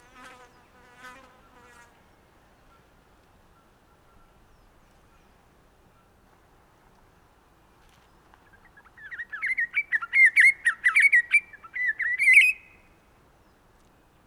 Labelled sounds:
Striped Honeyeater (Plectorhyncha lanceolata)
- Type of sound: song